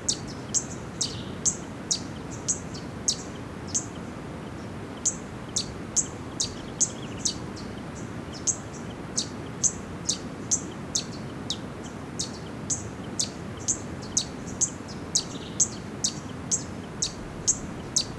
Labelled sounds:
White-vented Violetear (Colibri serrirostris)
- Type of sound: song